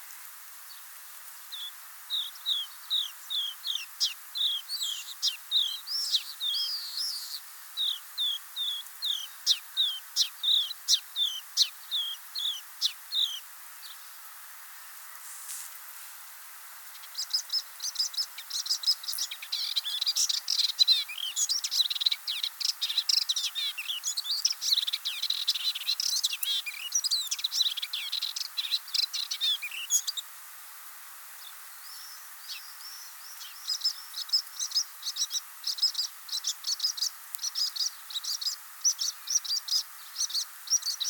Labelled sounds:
Melodious Warbler (Hippolais polyglotta)